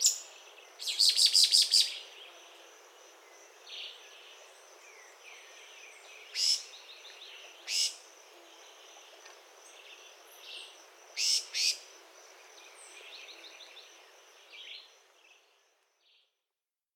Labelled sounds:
Yellow-legged Thrush (Turdus flavipes)
- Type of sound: song